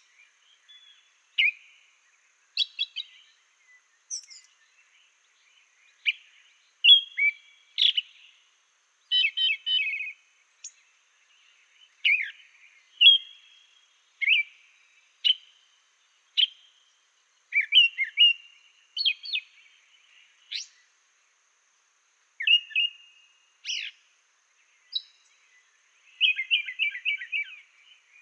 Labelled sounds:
Black Thrush (Turdus infuscatus)
- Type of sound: song